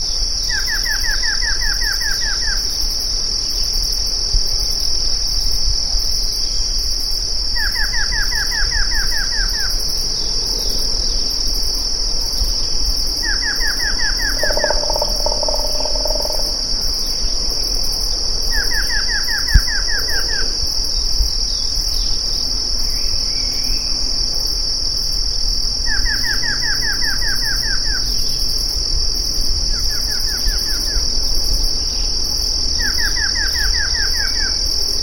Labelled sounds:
Variable Antshrike (Thamnophilus caerulescens)
- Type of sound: song
- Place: Estação Ecológica Mata Preta, Abelardo Luz, Santa Catarina, Brazil
- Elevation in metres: 950
- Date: 2014-02-03 07:00